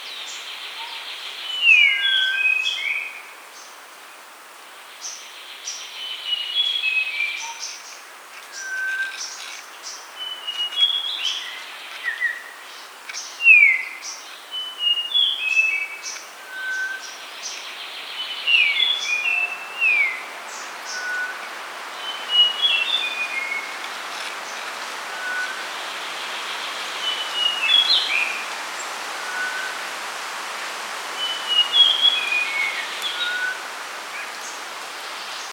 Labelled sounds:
Olive-flanked Ground Robin (Cossypha anomala)
- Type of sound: song